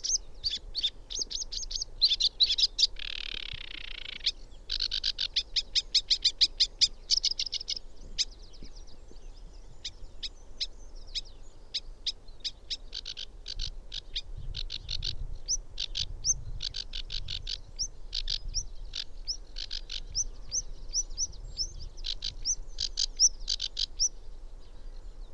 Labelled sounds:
Sedge Warbler (Acrocephalus schoenobaenus)